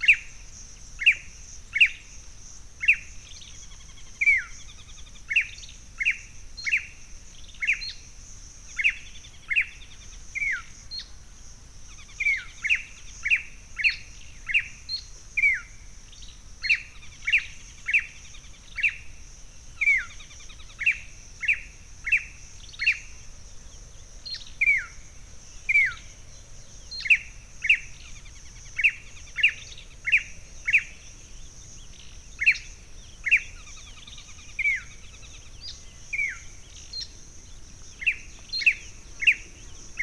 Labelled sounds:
Long-billed Wren (Cantorchilus longirostris)
- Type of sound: song